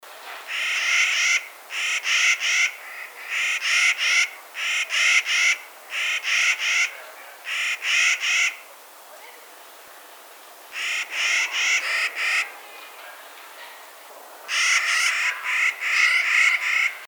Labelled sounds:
Clark's Nutcracker (Nucifraga columbiana)
- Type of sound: call
- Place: Big Sky, Gallatin County, Montana, United States
- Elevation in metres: 1900
- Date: 2016-07-26 10:58
- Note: Spliced to remove silence separating calls at 0:11 and 0:14